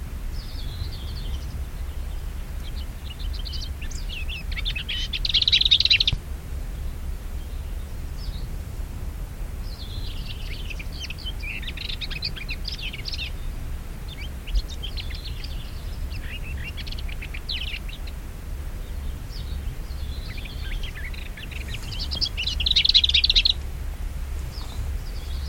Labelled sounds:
Lesser Whitethroat (Curruca curruca)
- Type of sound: song